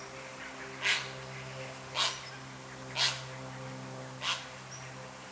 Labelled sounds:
Grey Heron (Ardea cinerea)
- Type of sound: call, nocturnal flight call
- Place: Le Mesnil-Saint-Denis, Yvelines, Île-de-France, France
- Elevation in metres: 170
- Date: 2020-12-07 22:00